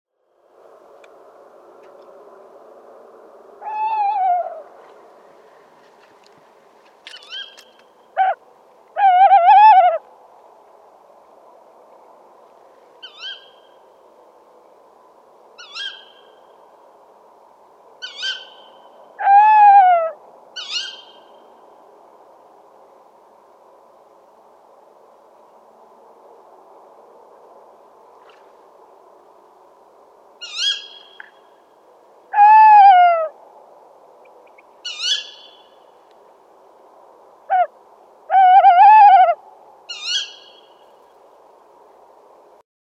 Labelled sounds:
Tawny Owl (Strix aluco)
- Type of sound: song
- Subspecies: aluco
- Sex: female, male
- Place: Powiat żyrardowski, Mazowieckie, Poland
- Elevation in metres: 120
- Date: 2022-05-09 01:00